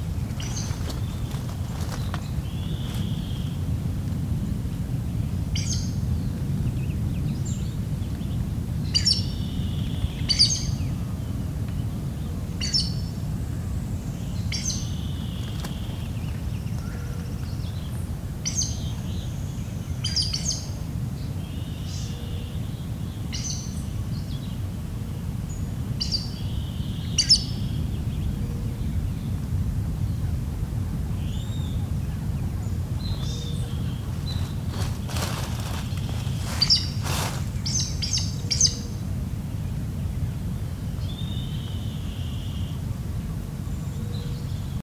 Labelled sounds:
Pale-mandibled Aracari (Pteroglossus erythropygius)
- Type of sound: call